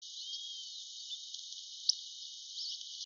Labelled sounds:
Buff-winged Cinclodes (Cinclodes fuscus)
- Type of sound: call
- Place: Reserva Biológica do Mato Grande - Arroio Grande, Rio Grande do Sul, Brazil
- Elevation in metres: 0
- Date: 2008-05-17 11:00